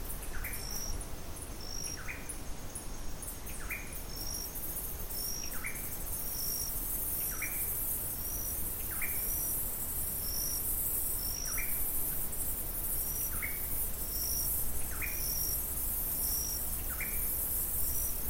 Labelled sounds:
Long-billed Wren (Cantorchilus longirostris)
- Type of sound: song
- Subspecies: longirostris
- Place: Corujas, Guapimirim, Rio de Janeiro, Brazil
- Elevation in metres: 400
- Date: 2017-03-26 11:00